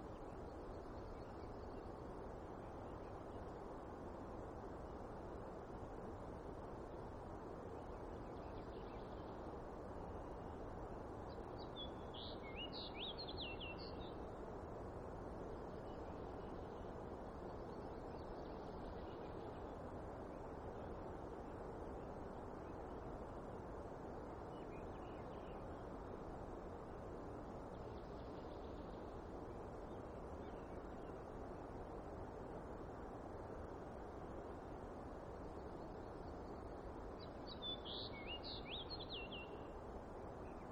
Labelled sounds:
Red Fox Sparrow (Passerella iliaca)
- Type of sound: song